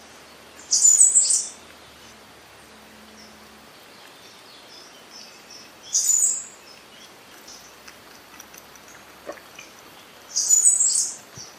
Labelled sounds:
Sooty Grassquit (Asemospiza fuliginosa)
- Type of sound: song
- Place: Silvânia, Goiás, Floresta Nacional de Silvânia., Brazil
- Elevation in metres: 950
- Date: 2019-02-02 9:48